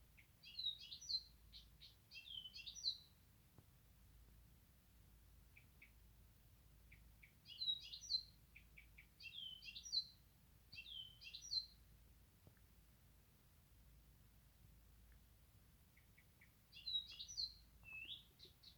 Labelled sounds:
Blyth's Reed Warbler (Acrocephalus dumetorum)
- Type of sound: song